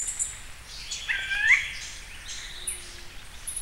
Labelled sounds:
Ruddy Foliage-gleaner (Clibanornis rubiginosus)
- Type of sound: call
- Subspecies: umbrinus
- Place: Lagos de Montebello, Chiapas, Mexico
- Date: 2003-04-12 08:30
- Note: ID certainty 100%. (Archiv. tape 164 side B track 32 seq. B)